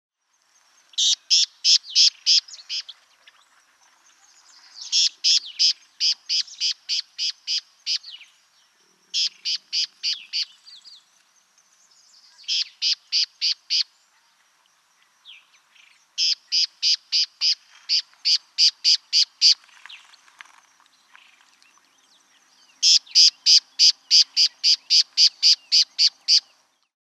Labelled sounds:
Singing Cisticola (Cisticola cantans)
- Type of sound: call
- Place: Jemma Valley, Ethiopia
- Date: 2015-12-02 9:00